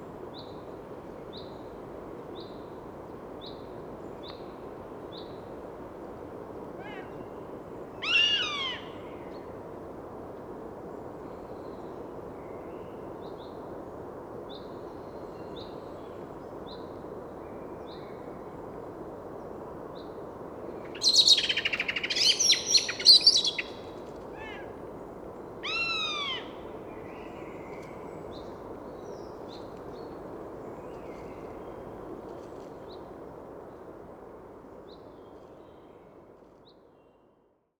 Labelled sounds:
Northern Goshawk (Accipiter gentilis)
- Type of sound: call